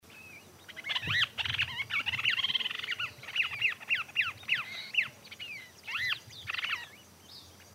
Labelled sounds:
Suiriri Flycatcher (Suiriri suiriri)
- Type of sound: song
- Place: Patrocínio, Minas Gerais State, Brazil
- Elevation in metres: 950
- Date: 2022-03-29 07:00